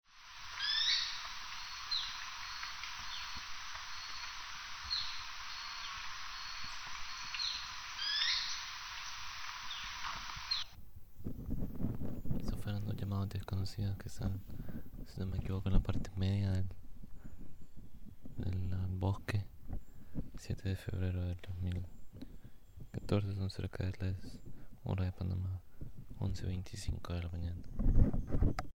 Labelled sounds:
Brownish Twistwing (Cnipodectes subbrunneus)
- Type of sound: call
- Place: Pipeline Road, Panama
- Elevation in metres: 70
- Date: 2014-02-07 09:30